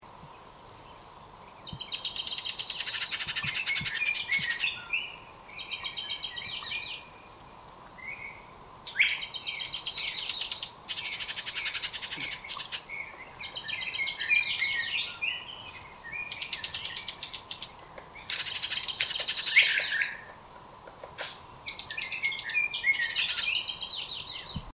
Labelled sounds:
Bridled Titmouse (Baeolophus wollweberi)
- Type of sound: call, song
- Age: adult
- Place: Stewart Campground, Coronado National Forest (near San Simon), Cochise County, Arizona, United States
- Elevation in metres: 1500
- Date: 2021-05-21 06:00
- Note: about 10m away in pine/live oak/sycamore riparian area